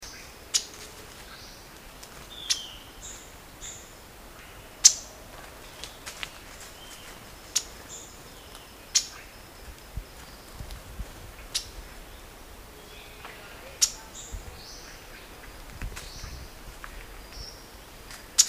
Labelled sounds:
Black-goggled Tanager (Trichothraupis melanops)
- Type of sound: call
- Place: Reserva Feliciano Miguel Abdala, Brazil
- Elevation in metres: 400
- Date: 2015-08-11 10:00